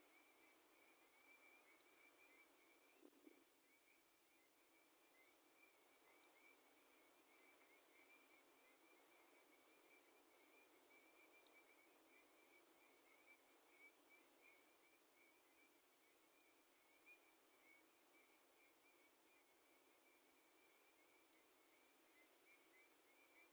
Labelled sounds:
Sickle-winged Nightjar (Eleothreptus anomalus)
- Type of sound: song